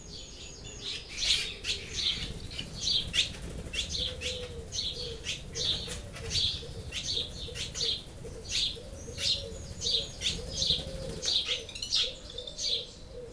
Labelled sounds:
Barn Swallow (Hirundo rustica)
- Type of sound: call
- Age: juvenile
- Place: Ryedale District (near Helperthorpe), North Yorkshire, England, United Kingdom
- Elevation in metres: 80
- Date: 2014-06-26 05:30
- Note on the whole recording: Swallow call soundscape ... not filtered ... LS 11 integral mics ... recently fledged birds returning from 'circuits' of the locale ..?